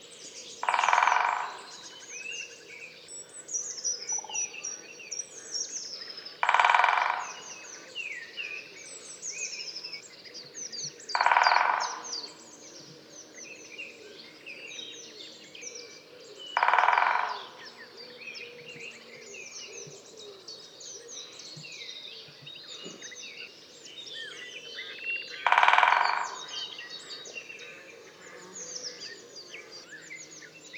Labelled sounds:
Great Spotted Woodpecker (Dendrocopos major)
- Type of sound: drumming
- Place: near Marigny-le-Cahouët, Côte-d'Or, Bourgogne-Franche-Comté, France
- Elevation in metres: 380
- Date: 2020-04-12 07:30